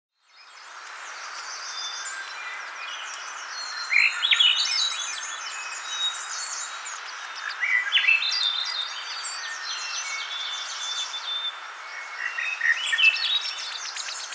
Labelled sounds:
Swainson's Thrush (Catharus ustulatus)
- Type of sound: song
- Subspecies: swainsoni
- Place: Trout Lake Township (near Eckerman), Chippewa County, Michigan, United States
- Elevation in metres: 260
- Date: 2017-06-06 10:30
- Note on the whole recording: Natural song from a bird <3m up in tamarack swamp